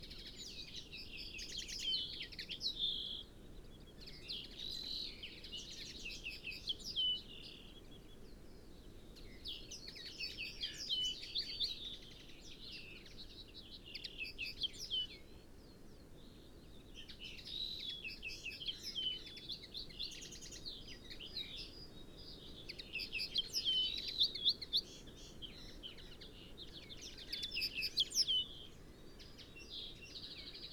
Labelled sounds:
Common Linnet (Linaria cannabina)
- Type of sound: song
- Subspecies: cannabina
- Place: Ryedale District (near Weaverthorpe), North Yorkshire, England, United Kingdom
- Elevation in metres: 110
- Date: 2020-06-04 07:11